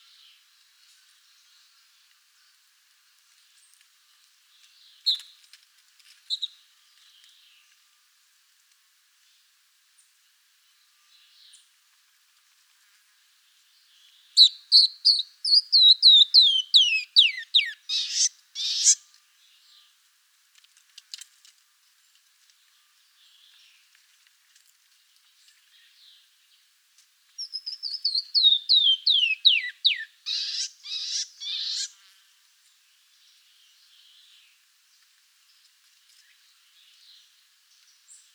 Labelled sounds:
Canyon Wren (Catherpes mexicanus)